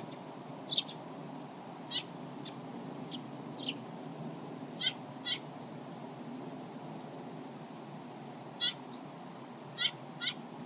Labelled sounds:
Eurasian Tree Sparrow (Passer montanus)